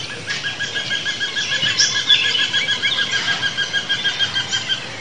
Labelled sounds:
Spot-breasted Woodpecker (Colaptes punctigula)
- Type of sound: song
- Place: Finca San Jorge, Morelia/Caquetá, Colombia
- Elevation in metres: 240
- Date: 2020-03-10 09:30